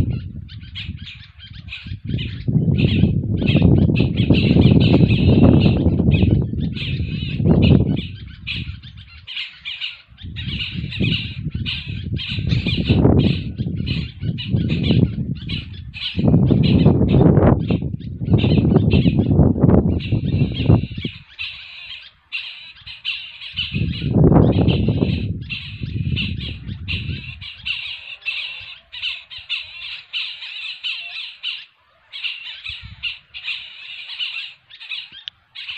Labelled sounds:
Northern Pied Babbler (Turdoides hypoleuca)